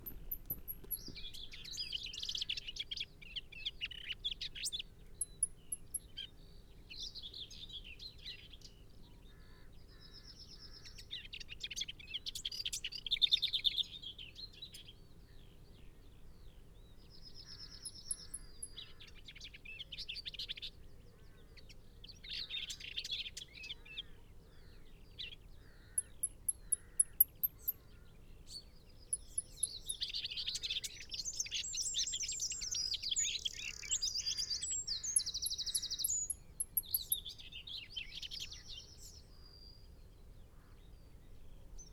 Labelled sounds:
Lesser Whitethroat (Curruca curruca)
- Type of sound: song, subsong
- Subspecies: curruca
- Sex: male
- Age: adult
- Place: Ryedale District, (near Helperthorpe), North Yorkshire, England, United Kingdom
- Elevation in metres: 100
- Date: 2022-04-29 07:06